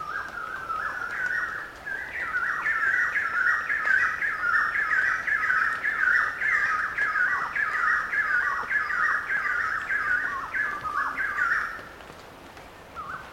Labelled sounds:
Chestnut Wood Quail (Odontophorus hyperythrus)
- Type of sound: song